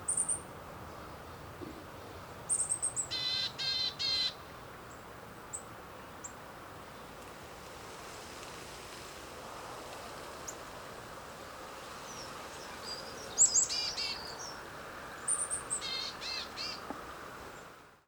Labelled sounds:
Willow Tit (Poecile montanus)
- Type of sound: call